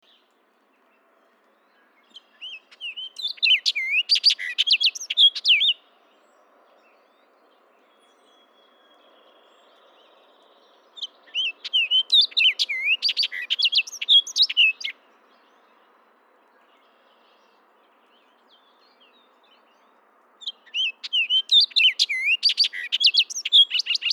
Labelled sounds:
Orchard Oriole (Icterus spurius)
- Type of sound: song
- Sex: male
- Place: Campton Forest Preserve, Kane County, Illinois, United States
- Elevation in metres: 260
- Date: 2019-06-18 05:41